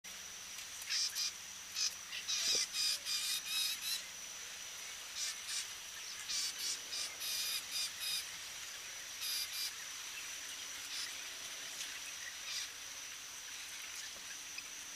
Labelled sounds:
Eurasian Reed Warbler (Acrocephalus scirpaceus)
- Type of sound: begging call
- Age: juvenile
- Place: brazo del este, sevilla, andalucía, Spain
- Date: 2016-08-13